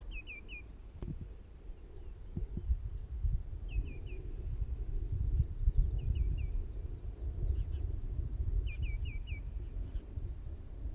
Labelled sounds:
Common Greenshank (Tringa nebularia)
- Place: Milas, Muğla, Turkey
- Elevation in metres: 10
- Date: 2022-10-14 10:30
- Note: She was flying over the lake